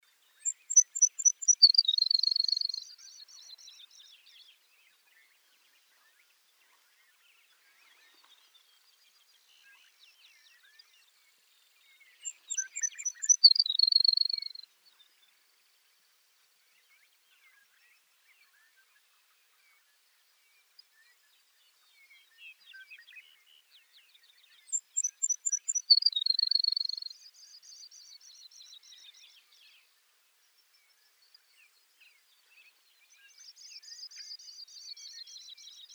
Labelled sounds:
Baird's Sparrow (Centronyx bairdii)
- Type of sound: song
- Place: Old Post No. 43 (near Fir Mountain), Division No. 3, Saskatchewan, Canada
- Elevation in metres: 850
- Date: 2014-06-08 05:24
- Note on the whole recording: Individual No 3 recorded today, 2nd recording of it